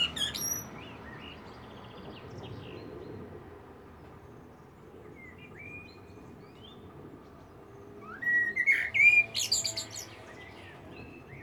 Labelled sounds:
Common Blackbird (Turdus merula)
- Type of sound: song